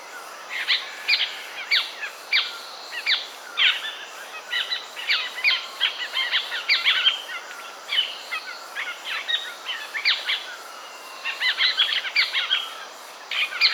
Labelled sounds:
Black Bulbul (Hypsipetes leucocephalus)
- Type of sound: call